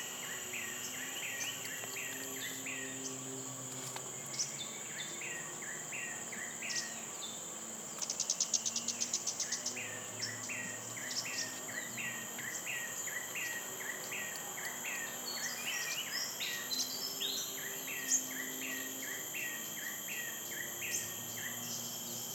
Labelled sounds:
Rufous-tailed Tailorbird (Orthotomus sericeus)
- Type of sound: call